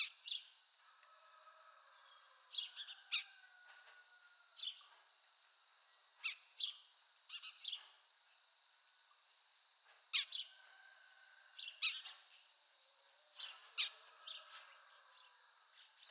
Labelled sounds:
White-throated Towhee (Melozone albicollis)